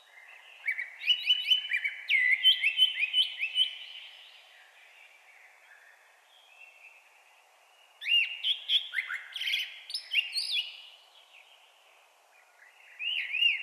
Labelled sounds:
Chinese Blackbird (Turdus mandarinus)